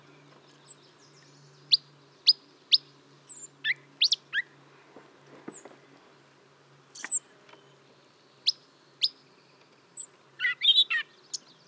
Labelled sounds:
Grey Catbird (Dumetella carolinensis)
- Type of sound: song
- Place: Widgeon Creek, British Columbia, Canada
- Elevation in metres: 10
- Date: 2019-06-24 11:00